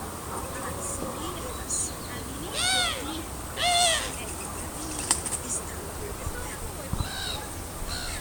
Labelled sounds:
Eurasian Collared Dove (Streptopelia decaocto)
- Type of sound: call
- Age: adult
- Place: Barumini, Provincia del Sud Sardegna, Sardegna, Italy
- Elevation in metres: 220
- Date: 2023-10-12 8:58